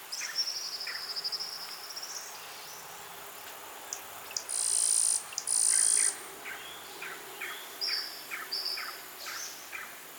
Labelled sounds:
Yellow-browed Sparrow (Ammodramus aurifrons)
- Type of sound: song